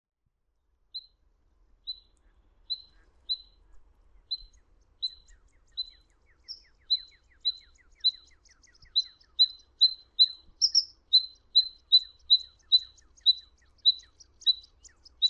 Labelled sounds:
Bluethroat (Luscinia svecica)
- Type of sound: song
- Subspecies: cyanecula
- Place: Höganäs, Skåne County, Sweden
- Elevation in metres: 0
- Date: 2014-05-17 21:00
- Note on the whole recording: Male singing from reeds